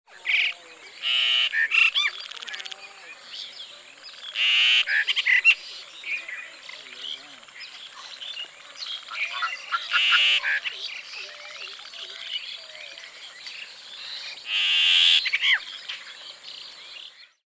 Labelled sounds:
Brahminy Starling (Sturnia pagodarum)
- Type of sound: Call
- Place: Keoladeo National Park, Bharatpur, Rajasthan, India
- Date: 2019-04-06 17:45